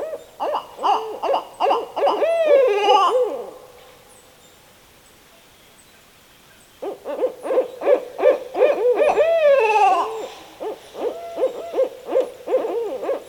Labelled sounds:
Barred Owl (Strix varia)